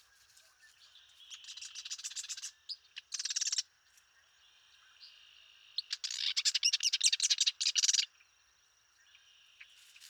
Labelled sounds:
Marsh Wren (Cistothorus palustris)
- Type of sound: song